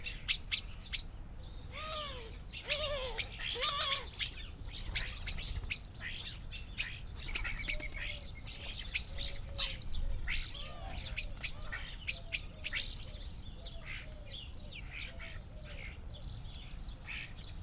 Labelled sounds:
Common Starling (Sturnus vulgaris)
- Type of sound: call
- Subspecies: vulgaris
- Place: Ryedale District (near Helperthorpe), North Yorkshire, England, United Kingdom
- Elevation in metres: 80
- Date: 2019-03-17 09:05